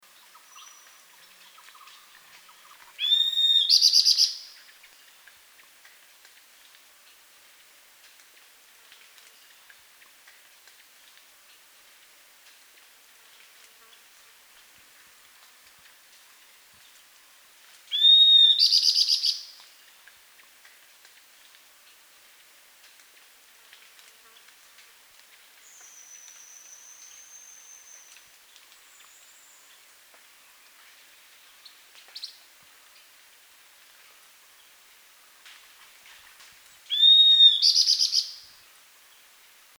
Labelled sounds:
Spot-necked Babbler (Stachyris strialata)
- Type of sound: song
- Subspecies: strialata
- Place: Mount Kerinci, West Sumatra, Sumatra, Indonesia
- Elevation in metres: 1800
- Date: 2016-07-07 09:00